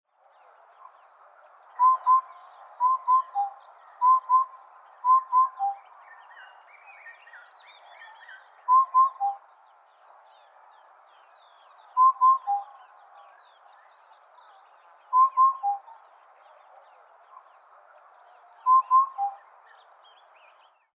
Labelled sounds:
Tropical Boubou (Laniarius major)
- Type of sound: call
- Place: Arusha, Arusha, Tanzania
- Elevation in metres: 1250
- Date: 2011-11-09 16:21